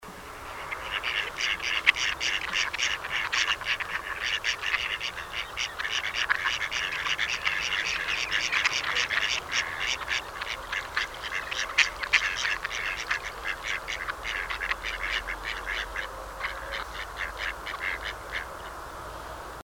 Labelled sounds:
Mallard (Anas platyrhynchos)
- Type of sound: song
- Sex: female, male
- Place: Nieporęt (near Rynia), Legionowo County, Mazowieckie, Poland
- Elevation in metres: 70
- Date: 2012-11-27 10:00
- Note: displaying - 1 female and 3 males